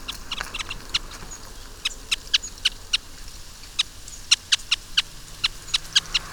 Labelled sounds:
Stripe-headed Sparrow (Peucaea ruficauda)
- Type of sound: call
- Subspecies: acuminata
- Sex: male
- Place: Presa del Bosque, Zitácuaro, Michoacán, Mexico
- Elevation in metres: 1700
- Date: 2019-02-13 18:00